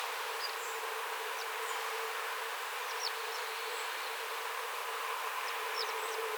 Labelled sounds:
Citrine Wagtail (Motacilla citreola)
- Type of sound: call
- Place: Baikal Ringing Station, Tankhoy, Irkutsk, Russian Federation
- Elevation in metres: 440
- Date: 2018-05-23 08:22